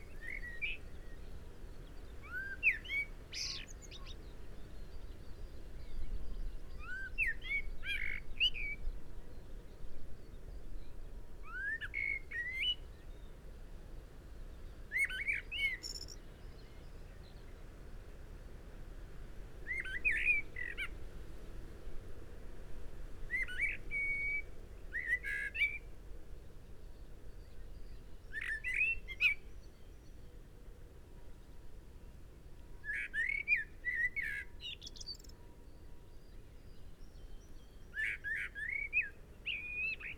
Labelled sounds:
Common Blackbird (Turdus merula)
- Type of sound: song